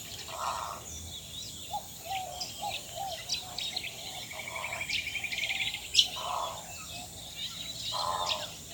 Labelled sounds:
Great Egret (Ardea alba)
- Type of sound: flight call
- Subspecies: modesta
- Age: adult
- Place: Leanyer, City of Darwin, Northern Territory, Australia
- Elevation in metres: 10
- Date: 2022-05-14 07:15